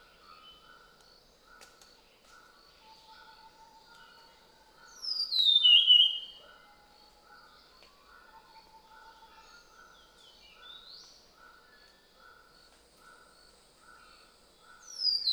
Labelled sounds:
White-breasted Wood Wren (Henicorhina leucosticta)
- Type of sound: song